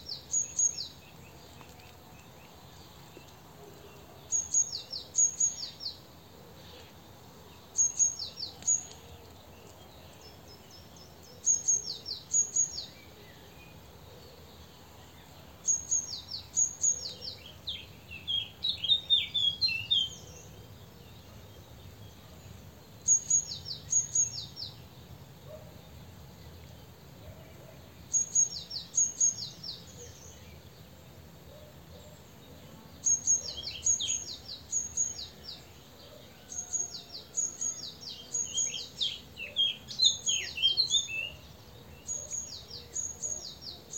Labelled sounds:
Great Tit (Parus major)
- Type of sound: song